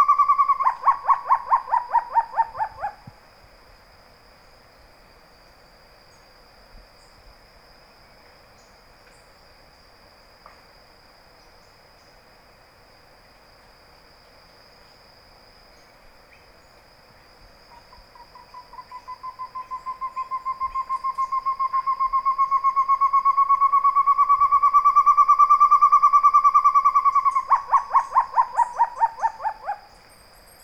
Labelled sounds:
Short-tailed Antthrush (Chamaeza campanisona)
- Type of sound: song